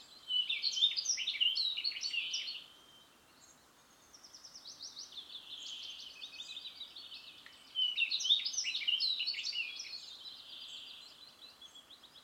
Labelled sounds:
Rustic Bunting (Emberiza rustica)